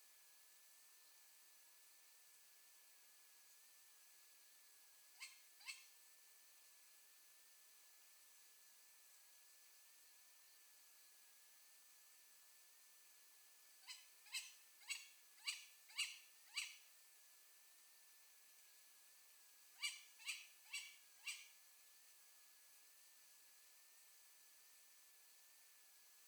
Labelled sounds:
Tawny Owl (Strix aluco)